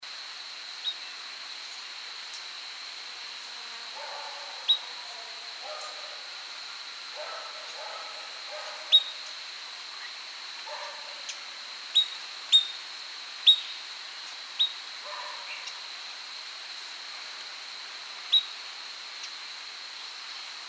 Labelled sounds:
Hooded Grosbeak (Hesperiphona abeillei)
- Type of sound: call
- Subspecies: cobanensis
- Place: South slope of Volcán Tacaná, Chiapas, Mexico
- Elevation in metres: 1870
- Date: 2009-03-11 15:11
- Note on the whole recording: Calls from at least two birds perched near the top of a tall pine tree